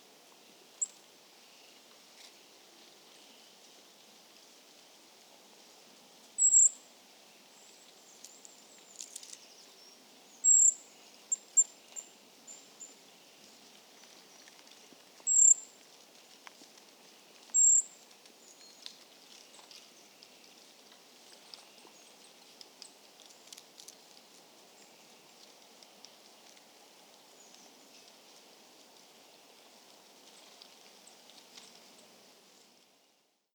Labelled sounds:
Eurasian Treecreeper (Certhia familiaris)
- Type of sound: call